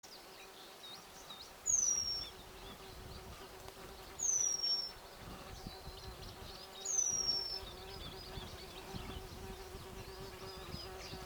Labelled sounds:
Eurasian Penduline Tit (Remiz pendulinus)
- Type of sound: call-song
- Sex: male
- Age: adult
- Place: Soldybaevo, Kozlovskiy Rayon, Chuvashia Republic, Russian Federation
- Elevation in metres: 50
- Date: 2023-06-09 10:30